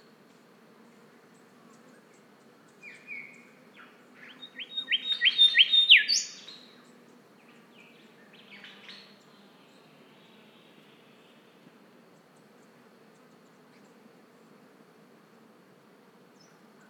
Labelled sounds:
Australian Golden Whistler (Pachycephala pectoralis)
- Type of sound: song